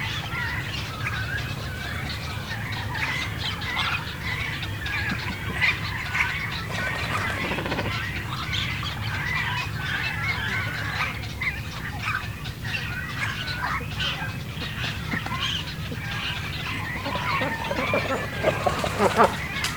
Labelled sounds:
Great Cormorant (Phalacrocorax carbo)